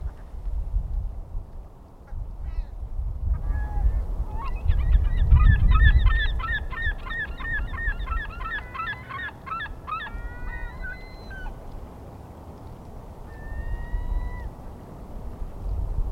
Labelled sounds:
American Herring Gull (Larus smithsonianus)
- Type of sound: call, long call
- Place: South Amboy, Middlesex County, New Jersey, United States
- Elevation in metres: 0
- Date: 2019-12-06 08:30